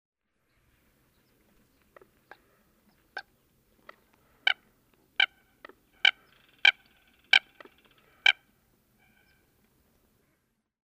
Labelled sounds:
American Coot (Fulica americana)
- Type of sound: call
- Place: Peña Blanca Lake, Arizona, United States
- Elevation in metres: 1200
- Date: 2017-12-27 08:15